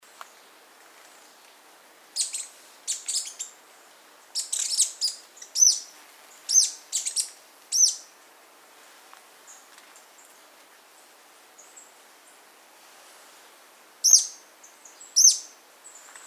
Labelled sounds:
Inca Flycatcher (Leptopogon taczanowskii)
- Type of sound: call
- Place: Paty Trail, Carpish Mountains, Huanuco, Peru
- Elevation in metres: 2400
- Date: 2012-06-09 09:00
- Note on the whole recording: Response to playback from a pair perched about 8-10m up in tall humid forest on steep slope. Birds were very agitated with lots of wing-flicking